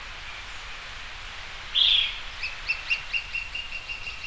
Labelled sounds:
Scalloped Woodcreeper (Lepidocolaptes falcinellus)